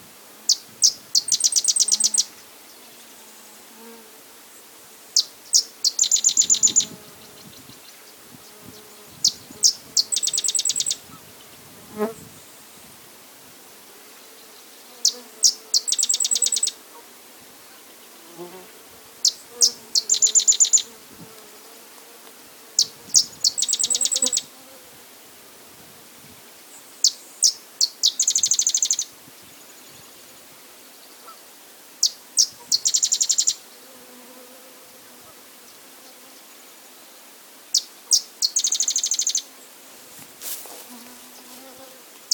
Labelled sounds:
Grass Wren (Cistothorus platensis)
- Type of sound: song